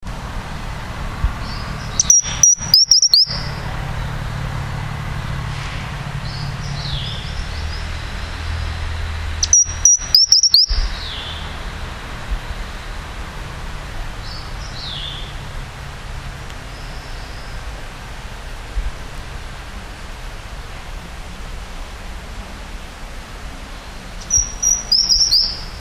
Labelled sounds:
Taiwan Cupwing (Pnoepyga formosana)
- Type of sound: song
- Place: Alishan Township, Chiayi County, Taiwan
- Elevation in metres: 2200
- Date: 2010-06-09